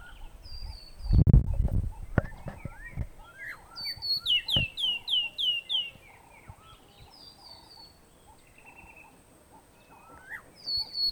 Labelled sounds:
Spotted Palm Thrush (Cichladusa guttata)
- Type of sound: song